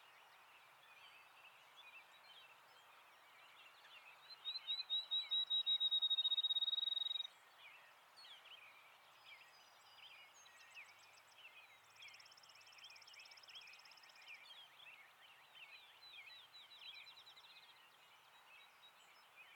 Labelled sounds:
Field Sparrow (Spizella pusilla)
- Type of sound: song